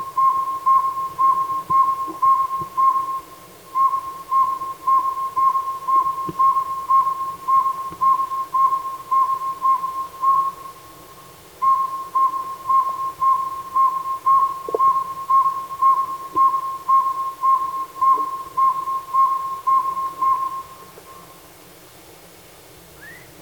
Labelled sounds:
Northern Saw-whet Owl (Aegolius acadicus)
- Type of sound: song